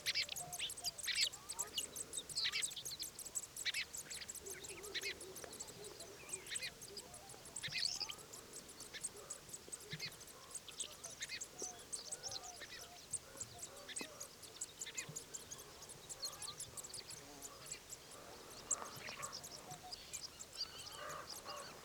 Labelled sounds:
Pere David's Snowfinch (Pyrgilauda davidiana)
- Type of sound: flight call